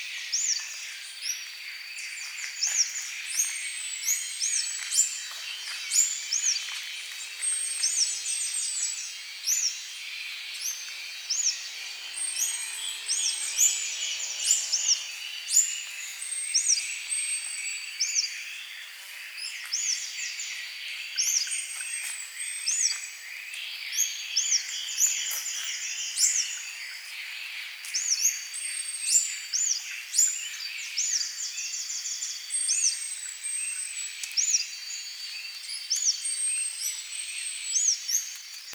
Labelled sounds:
White-fronted Tyrannulet (Phyllomyias zeledoni)
- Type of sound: song